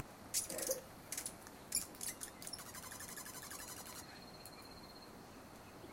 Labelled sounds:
Green-breasted Mountaingem (Lampornis sybillae)
- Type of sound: song
- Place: Parque Nacional La Tigra, Francisco Morazan, Honduras
- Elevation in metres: 1850
- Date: 2010-09-09